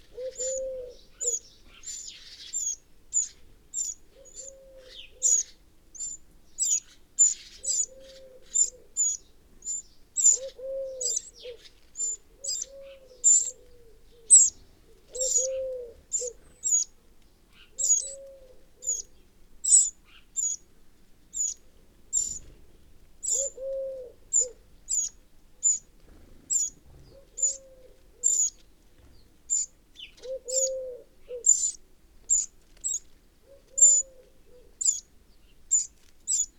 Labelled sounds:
Eurasian Wren (Troglodytes troglodytes)
- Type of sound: call